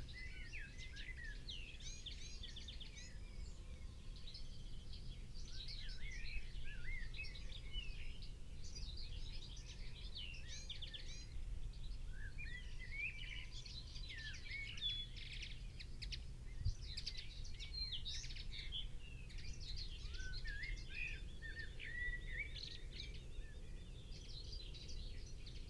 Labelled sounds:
Common Blackbird (Turdus merula)